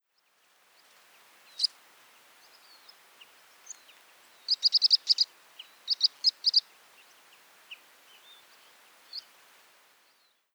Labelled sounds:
Meadow Pipit (Anthus pratensis)
- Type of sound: flight call
- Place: Sääre, Saaremaa Parish, Saare County, Estonia
- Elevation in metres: 0
- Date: 2021-10-12 08:00
- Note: Migrating bird. HPF NR